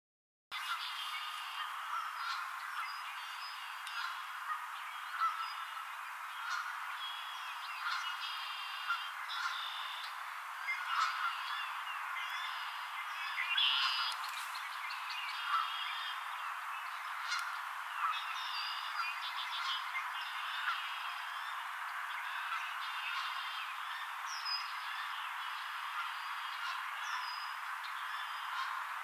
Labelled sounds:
Wood Duck (Aix sponsa)
- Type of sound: call